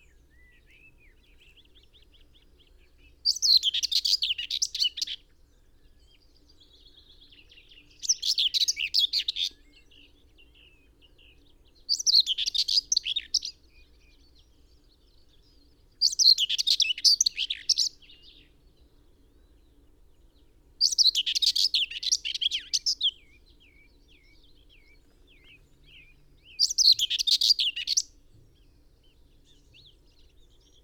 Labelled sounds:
Common Whitethroat (Curruca communis)
- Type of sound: song